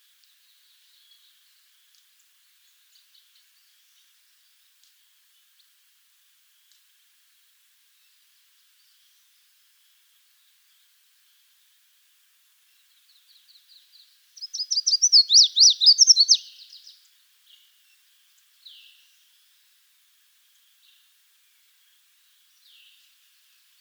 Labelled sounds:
Red-faced Warbler (Cardellina rubrifrons)
- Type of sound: song